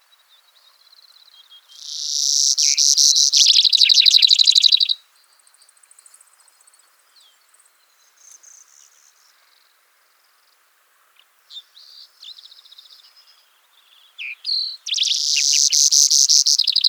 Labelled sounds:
Brewer's Sparrow (Spizella breweri)
- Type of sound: song
- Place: Hart Mountain NWR, Lake County, Oregon, United States
- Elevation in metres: 1900
- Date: 2019-05-31 9:34